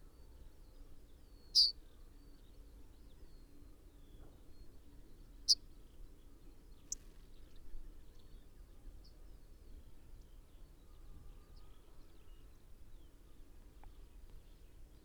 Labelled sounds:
Yellowhammer (Emberiza citrinella)
- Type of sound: call